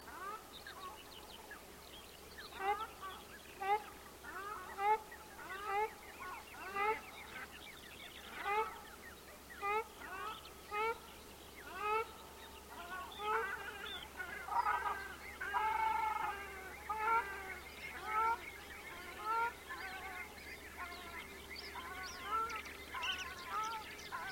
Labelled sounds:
Ruddy Shelduck (Tadorna ferruginea)
- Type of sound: call
- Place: Dashinchilen, Bulgan, Mongolia
- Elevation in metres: 950
- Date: 2017-05-29 18:00